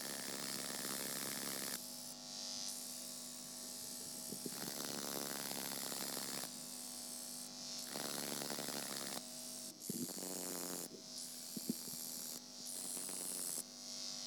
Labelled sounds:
Roesel’s Bush-cricket (Roeseliana roeselii)
- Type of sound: calling song